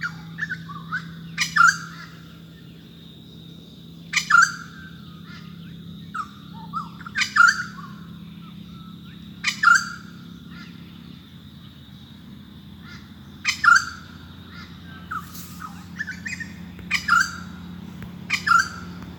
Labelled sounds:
Noisy Friarbird (Philemon corniculatus)
- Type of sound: dawn song